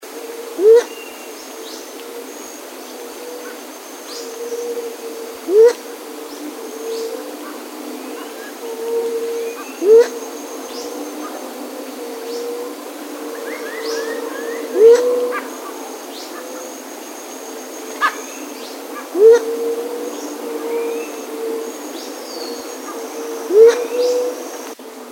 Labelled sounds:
Whooping Motmot (Momotus subrufescens)
- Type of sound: song
- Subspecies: argenticinctus
- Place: Cerro Blanco Reserva, Guayas, Ecuador
- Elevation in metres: 30
- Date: 2002-01-08 06:15
- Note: Whooping Motmot